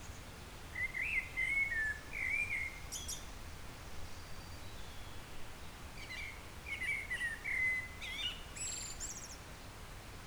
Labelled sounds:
Common Blackbird (Turdus merula)
- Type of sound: song